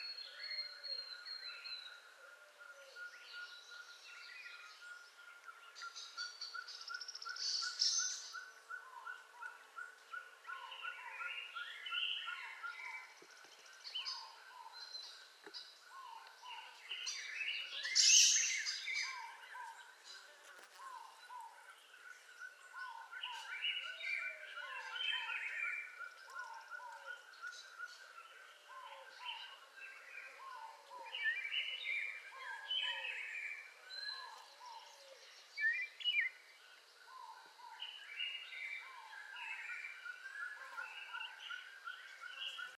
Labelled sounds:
Rufous-backed Thrush (Turdus rufopalliatus)
- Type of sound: song